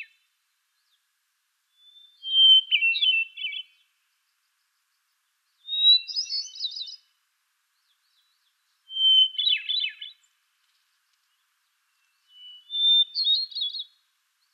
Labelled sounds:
Hermit Thrush (Catharus guttatus)